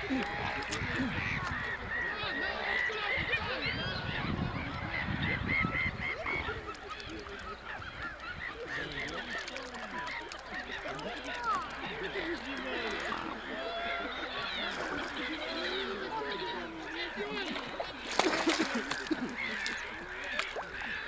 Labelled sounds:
Mute Swan (Cygnus olor)
- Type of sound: call